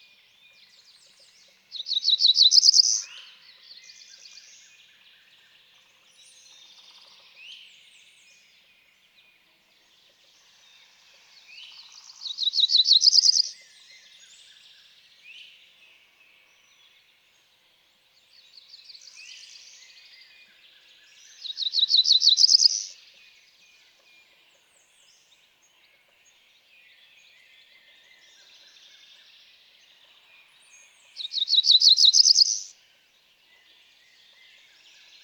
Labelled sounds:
Cerulean Warbler (Setophaga cerulea)